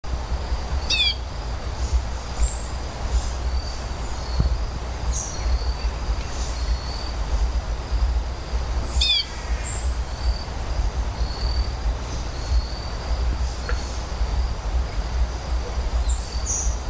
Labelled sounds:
Orange-bellied Euphonia (Euphonia xanthogaster)
- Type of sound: call
- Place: RPPN Serra Bonita, Camacan, Bahia., Brazil
- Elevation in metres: 850
- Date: 2015-07-28 14:27